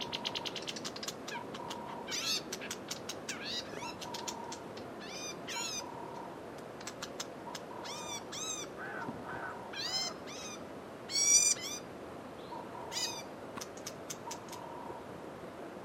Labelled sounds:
Lazy Cisticola (Cisticola aberrans)
- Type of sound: call